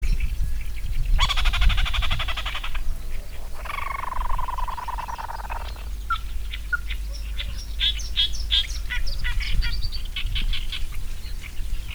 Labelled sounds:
Ruddy-breasted Crake (Zapornia fusca)
- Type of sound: alarm call
- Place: Khasan, Khasanskiy rayon, Primorskiy kray, Russian Federation
- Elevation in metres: 30
- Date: 2015-05-27 15:00